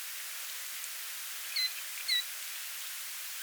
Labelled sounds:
Killdeer (Charadrius vociferus)
- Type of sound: call
- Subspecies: vociferus
- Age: adult
- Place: Paredones, Ahome, Sinaloa, Mexico
- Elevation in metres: 0
- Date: 2020-06-25 19:00